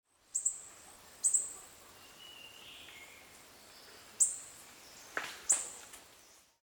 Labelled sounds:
Asian Stubtail (Urosphena squameiceps)
- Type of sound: call
- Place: Karimganj, Assam, India
- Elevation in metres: 90
- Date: 2018-11-13 08:39